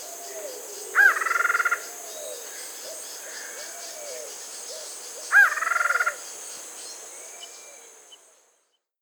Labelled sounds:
Black-crowned Antshrike (Thamnophilus atrinucha)
- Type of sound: call
- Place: Gamboa, Colon province, Panama
- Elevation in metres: 30
- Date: 2019-01-29 16:15